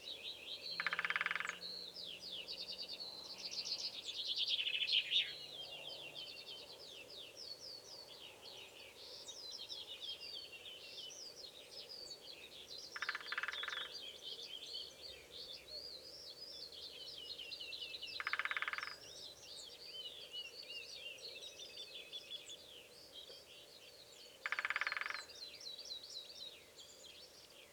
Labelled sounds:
Great Spotted Woodpecker (Dendrocopos major)